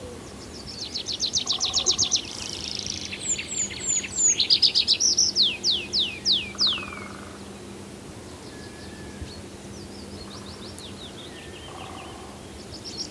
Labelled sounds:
Tree Pipit (Anthus trivialis)
- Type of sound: song
- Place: Kalmthout, Antwerpen, Vlaanderen, Belgium
- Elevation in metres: 20
- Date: 2021-03-31 00:00